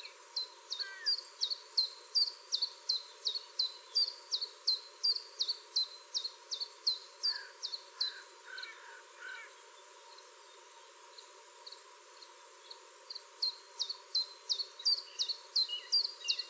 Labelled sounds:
Eurasian Blackcap (Sylvia atricapilla)
- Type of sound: song